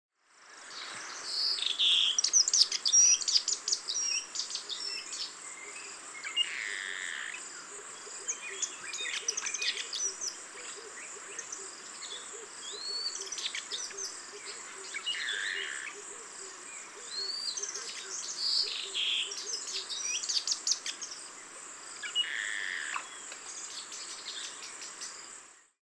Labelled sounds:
Thick-billed Weaver (Amblyospiza albifrons)
- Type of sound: song
- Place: Popa Falls, Namibia
- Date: 2016-11-17 17:00